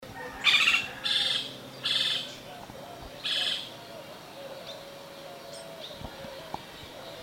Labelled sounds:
Hoffmann's Woodpecker (Melanerpes hoffmannii)
- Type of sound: song
- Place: Chinandega, Chinandega, Nicaragua
- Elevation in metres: 60
- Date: 2014-10-04 06:30